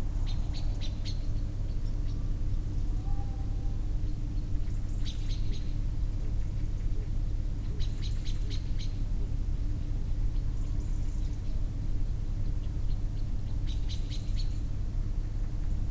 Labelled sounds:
Common Blackbird (Turdus merula)